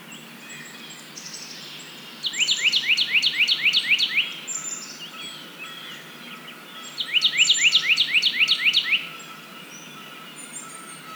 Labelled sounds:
Carolina Wren (Thryothorus ludovicianus)
- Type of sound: song